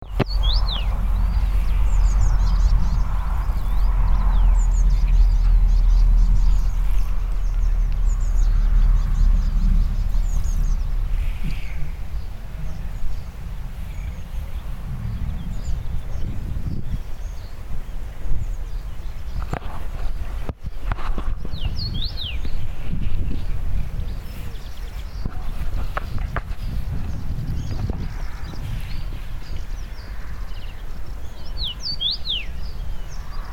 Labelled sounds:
Common Rosefinch (Carpodacus erythrinus)
- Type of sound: song
- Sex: male
- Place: Kilnsea, East Riding of Yorkshire, England, United Kingdom
- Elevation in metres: 0
- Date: 2023-06-29 11:30